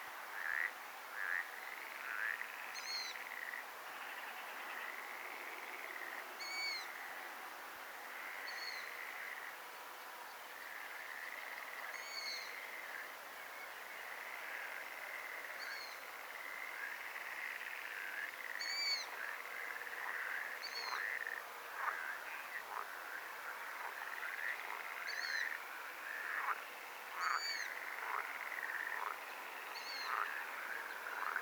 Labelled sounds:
Long-eared Owl (Asio otus)
- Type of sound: begging call